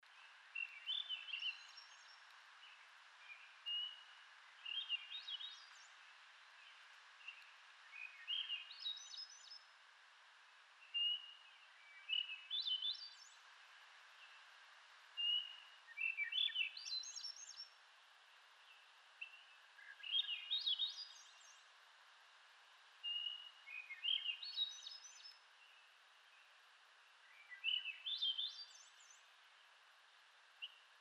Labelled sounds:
Swainson's Thrush (Catharus ustulatus)
- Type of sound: call, song
- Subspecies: swainsoni
- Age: adult
- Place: Provo River Valley, Wasatch County, Utah, United States
- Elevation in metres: 2400
- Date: 2018-06-16 20:35
- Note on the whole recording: vesper song, at dusk, well after sunset; not seen; from a grove of conifers, about 15 m up, near riparian; songs with interspersed calls of two types; ? = C. u. almae; another one in the background toward the end; one third type of call near the end after 3:41; Shady Dell CG, Provo River V